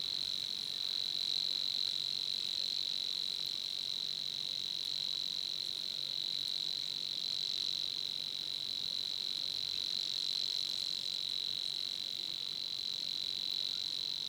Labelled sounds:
Savi's Warbler (Locustella luscinioides)
- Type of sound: song